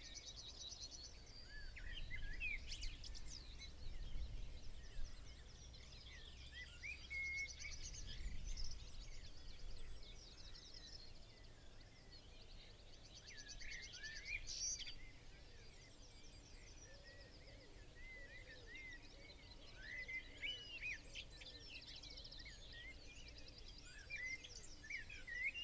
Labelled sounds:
Yellowhammer (Emberiza citrinella)